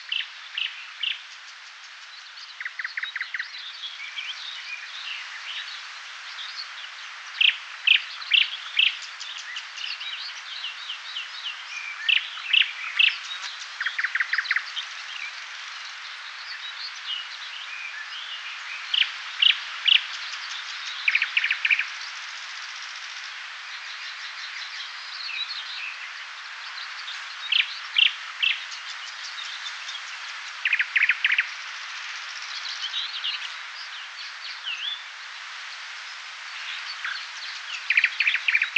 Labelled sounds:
Thrush Nightingale (Luscinia luscinia)
- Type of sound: Song
- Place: Falsterbo, Knösen-forest-opposite-the-Nude-camp, Sweden
- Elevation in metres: 4
- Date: 2011-05-26 10:27